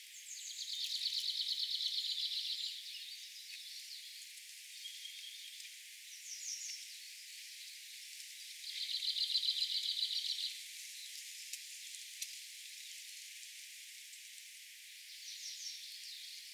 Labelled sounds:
Arctic Warbler (Phylloscopus borealis)
- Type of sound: song
- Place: Baikal Ringing Station, Tankhoy, Irkutsk, Russian Federation
- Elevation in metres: 440
- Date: 2018-06-03 10:08